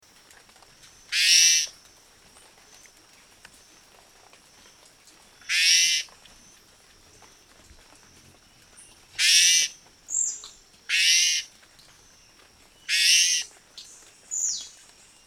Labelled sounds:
Varied Solitaire (Myadestes coloratus)
- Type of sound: call
- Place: Cerro Pirre, northwestern slope upper camp, Darien, Panama
- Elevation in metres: 1130
- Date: 2013-03-21 08:00
- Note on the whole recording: natural vocalization; calls from a bird apparently alarmed by our presence, while perched in the subcanopy of somewhat stunted ridge top forest. A number of other species came in to investigate us while this bird was calling, so it seems that on Cerro Pirre this species acts as an indicator for threats